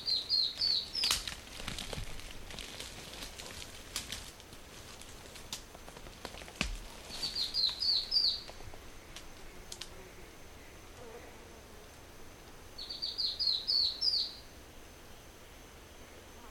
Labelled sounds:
Black-throated Antbird (Myrmophylax atrothorax)